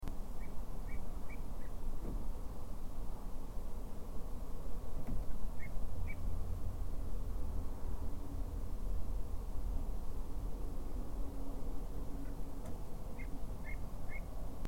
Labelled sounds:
Pied Avocet (Recurvirostra avosetta)
- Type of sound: nocturnal flight call
- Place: Great Britain (near Severn Beach), South Gloucestershire, England, United Kingdom
- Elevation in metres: 10
- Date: 2020-04-03 21:42
- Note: Tascam DR05X, no modifcation, bird not seen